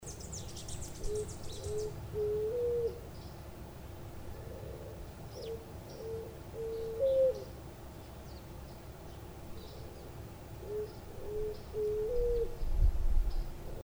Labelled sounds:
West Peruvian Dove (Zenaida meloda)
- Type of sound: song
- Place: Pozo Almonte (near La Huayca), Tamarugal, Región de Tarapacá, Chile
- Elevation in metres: 1000
- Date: 2017-02-09 09:30